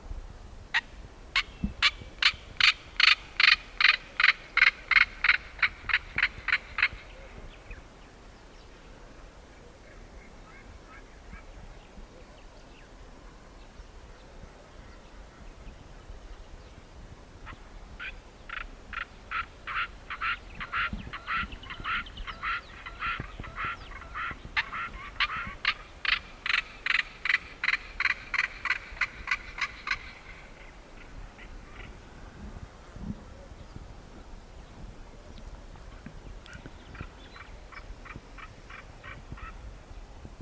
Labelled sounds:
Northern Black Korhaan (Afrotis afraoides)
- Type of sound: call
- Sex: male
- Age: adult
- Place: Kareeboombult lodge, Hoopstad, Free State, South Africa
- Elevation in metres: 1300
- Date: 2021-04-20 18:00